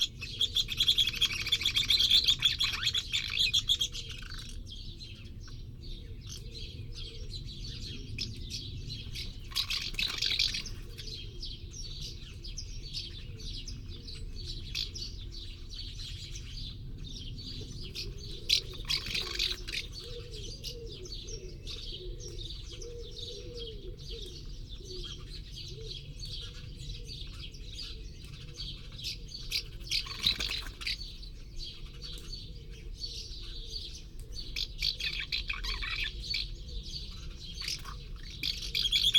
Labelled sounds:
Common House Martin (Delichon urbicum)